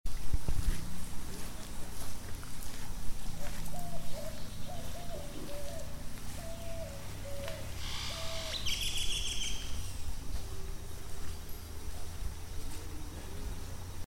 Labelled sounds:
White-winged Dove (Zenaida asiatica)
- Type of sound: call
- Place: The Lodge at Pico Bonito, Honduras
- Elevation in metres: 360
- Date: 2014-10-15 07:30